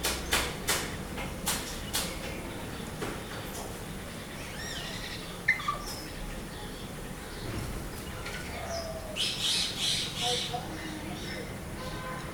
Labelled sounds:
Grey Treepie (Dendrocitta formosae)